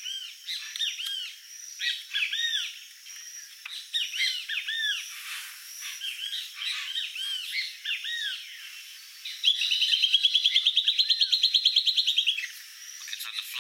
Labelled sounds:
Silvered Antbird (Sclateria naevia)
- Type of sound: call